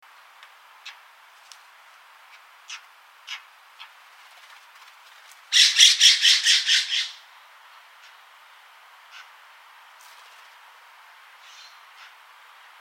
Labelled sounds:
California Scrub Jay (Aphelocoma californica)
- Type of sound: call, wing noise
- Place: 2310 North Wygant Street, North Portland, Multnomah County, Oregon, United States
- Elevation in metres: 60
- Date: 2018-07-10 10:20